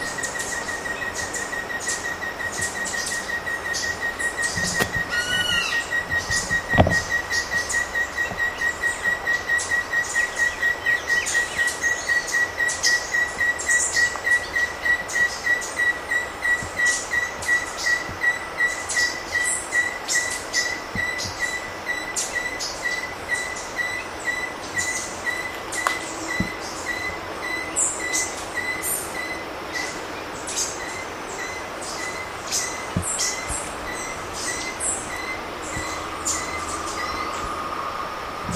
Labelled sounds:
Black-crowned Antpitta (Pittasoma michleri)
- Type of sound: song
- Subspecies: zeledoni
- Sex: female
- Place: Quebrada Gonzalez, Braulio Carrillo NP, Limon, Costa Rica
- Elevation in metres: 500
- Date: 2014-01-07 09:00
- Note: Female singing in response to song played once. Some background noise of stream and distant road